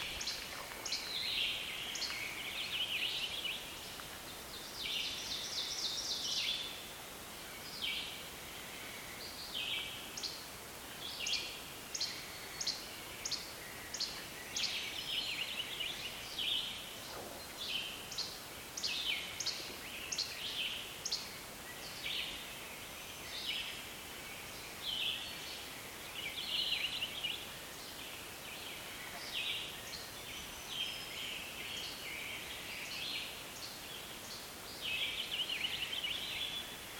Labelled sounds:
Least Flycatcher (Empidonax minimus)
- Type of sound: song
- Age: adult
- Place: Road 2182, Nicolet National Forest (north of Argonne), Wisconsin, United States
- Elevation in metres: 500
- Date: 2022-05-17 09:15
- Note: Bird singing from dense understory in Northern Hardwood Forest